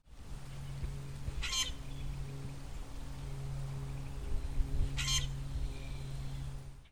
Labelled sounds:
Common Grackle (Quiscalus quiscula)
- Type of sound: song
- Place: Babson Park, Polk County, Florida, United States
- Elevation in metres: 70
- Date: 2016-04-29 07:30
- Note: Singing from an oak